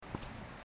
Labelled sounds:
Violet Sabrewing (Campylopterus hemileucurus)
- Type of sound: call
- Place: Finca El Pilar, San Cristobal El Bajo, Sacatepequez, Guatemala
- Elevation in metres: 1608
- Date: 2010-08-27
- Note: very brief single call from male while feeding (possibly same bird as XC61420)